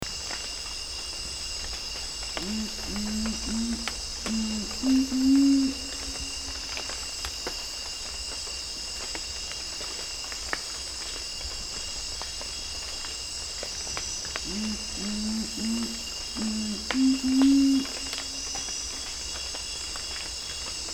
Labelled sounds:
Nocturnal Curassow (Nothocrax urumutum)
- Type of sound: song
- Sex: male
- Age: adult
- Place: Novo Airão, Amazonas, Brazil
- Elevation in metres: 70
- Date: 2022-05-01 01:30